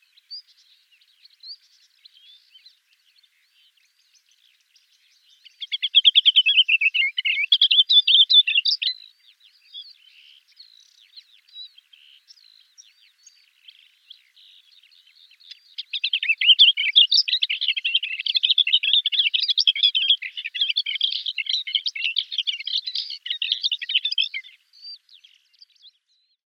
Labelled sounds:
Booted Warbler (Iduna caligata)
- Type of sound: song